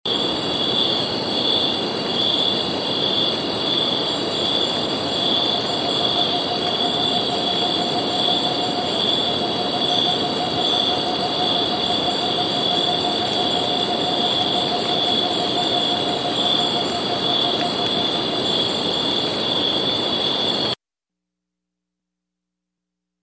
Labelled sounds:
Tawny-bellied Screech Owl (Megascops watsonii)